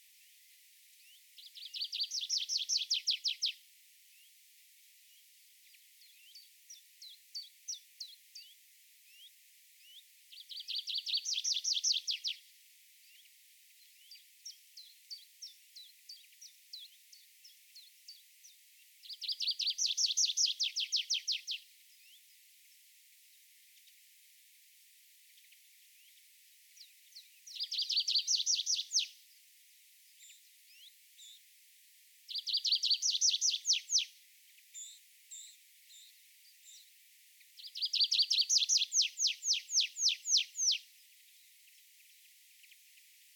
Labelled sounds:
Tree Pipit (Anthus trivialis)